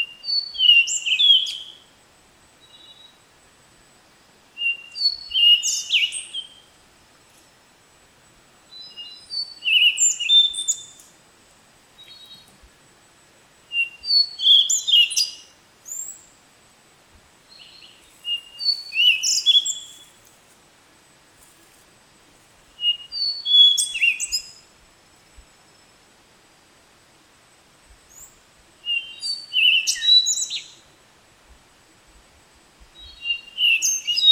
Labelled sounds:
Rufous-brown Solitaire (Cichlopsis leucogenys)
- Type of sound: song